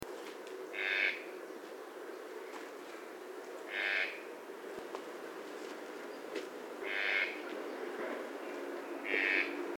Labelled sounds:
Green-billed Toucan (Ramphastos dicolorus)
- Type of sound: song?
- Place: Pedra de Baú, Campos do Jordao, SP, Brazil
- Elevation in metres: 1700
- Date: 2010-08-25 11:08